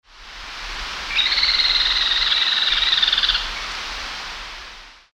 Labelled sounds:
Striped Woodpecker (Veniliornis lignarius)
- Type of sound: song
- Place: PN Lanin-Avila, Lago Paimun, Neuquen, Argentina
- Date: 2002-01-22